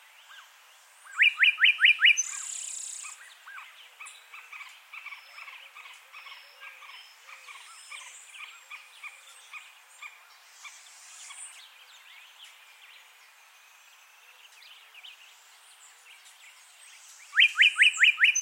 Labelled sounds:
Puerto Rican Bullfinch (Melopyrrha portoricensis)
- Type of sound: song
- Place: Bosque Estatal Maricao, Puerto Rico
- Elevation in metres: 800
- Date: 2016-03-13 08:00